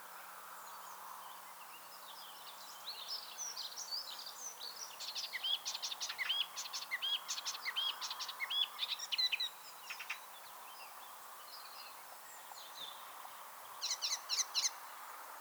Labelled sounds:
Icterine Warbler (Hippolais icterina)